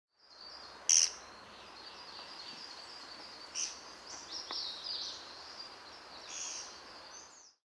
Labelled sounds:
Japanese Pygmy Woodpecker (Yungipicus kizuki)
- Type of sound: call
- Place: Lake Furen area, Hokkaido, Japan
- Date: 2015-06-03 12:00